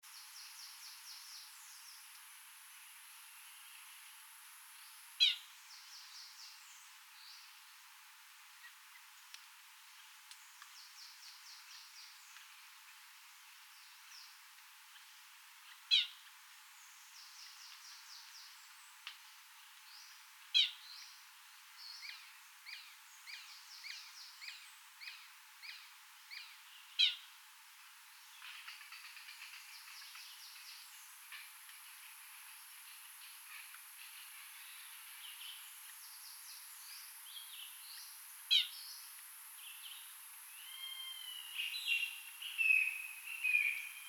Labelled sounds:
Kinglet Manakin (Machaeropterus regulus)
- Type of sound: call
- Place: Reserva Ecológica dos Petroleiros, Tinguá, Nova Iguaçu, RJ, Brazil
- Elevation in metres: 180
- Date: 2013-10-11 11:30
- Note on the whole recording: Two individuals seen together perched on the bushes, yet only one of them called. Main trail next to the Ruins, Reserva Ecologica dos Petroleiros, Tingua